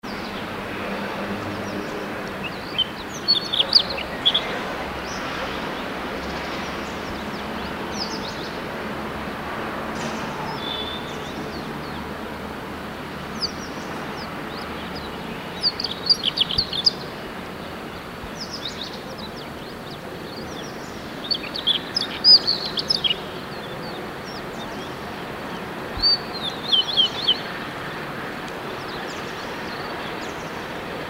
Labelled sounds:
Brown Rock Chat (Oenanthe fusca)
- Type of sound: song
- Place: Shapura House, Bani Park, Jaipur, Rajastan, India
- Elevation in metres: 200
- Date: 2011-03-08
- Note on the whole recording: Calling from the roof of the building across from our hotel